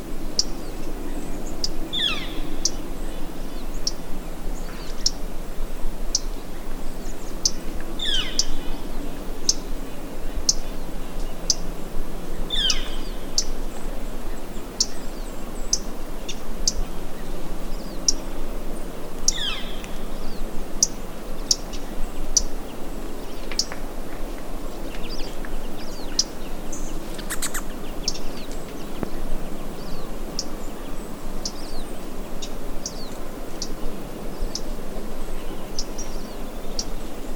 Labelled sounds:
MacGillivray's Warbler (Geothlypis tolmiei)
- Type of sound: call